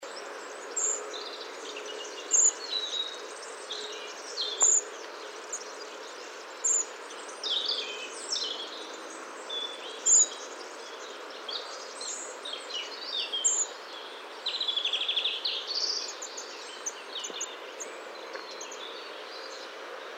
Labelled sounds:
Short-toed Treecreeper (Certhia brachydactyla)
- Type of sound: call, flight call
- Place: El Baix Llobregat (near Abrera), Barcelona, Catalunya, Spain
- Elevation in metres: 90
- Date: 2019-03-15 13:20
- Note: Calling while climbs on a tree. At 0:16 calls in flight when moves to another tree